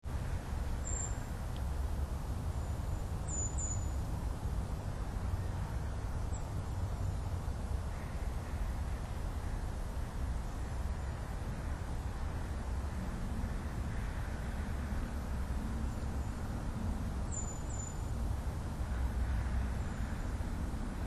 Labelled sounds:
Brown Creeper (Certhia americana)
- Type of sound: call
- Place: Mount Douglas Park, Victoria, British Columbia, Canada
- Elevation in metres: 90
- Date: 2010-12-02 10:30